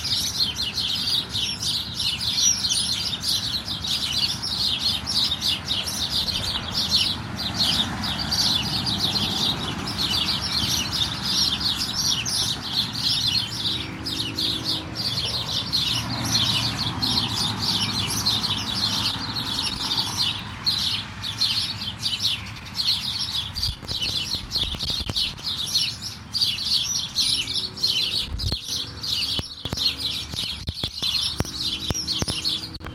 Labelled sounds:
House Sparrow (Passer domesticus)
- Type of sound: call